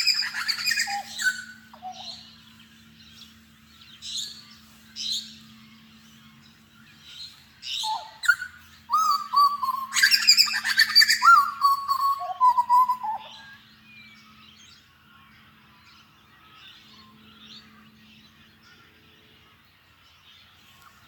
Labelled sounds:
Grey Butcherbird (Cracticus torquatus)
- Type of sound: dawn song